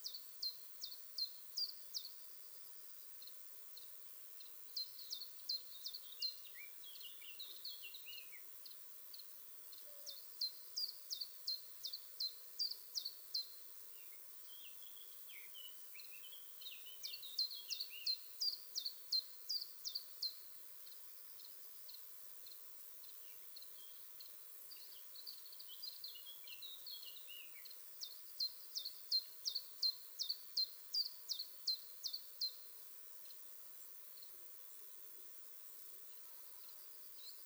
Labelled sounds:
Common Chiffchaff (Phylloscopus collybita)